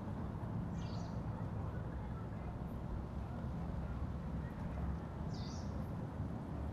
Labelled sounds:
White Wagtail (Motacilla alba)
- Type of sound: call
- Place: Mykolaivs'kyi district, Lviv Oblast, Ukraine
- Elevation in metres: 260
- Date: 2023-09-28 17:30